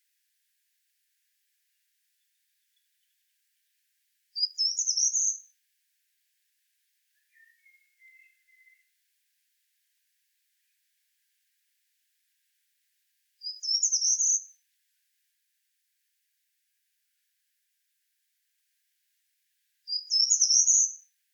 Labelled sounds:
Short-toed Treecreeper (Certhia brachydactyla)
- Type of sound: song